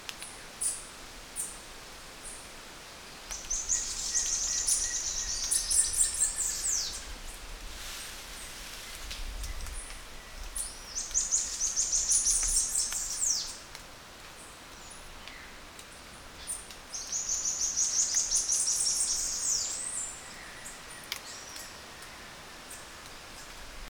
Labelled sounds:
Streaked Xenops (Xenops rutilans)
- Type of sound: song
- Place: Florianópolis, Florianópolis, Santa Catarina, Brazil
- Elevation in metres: 320
- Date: 2019-08-28 10:10